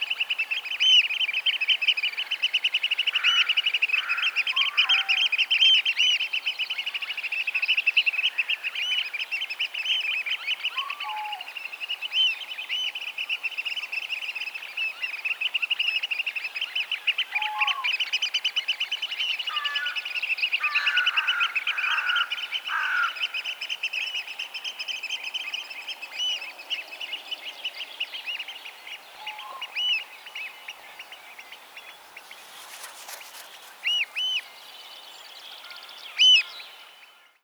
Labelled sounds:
Eurasian Oystercatcher (Haematopus ostralegus)